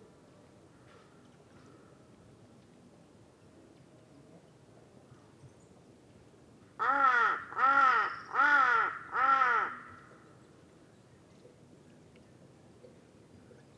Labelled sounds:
Large-billed Crow (Corvus macrorhynchos)
- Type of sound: call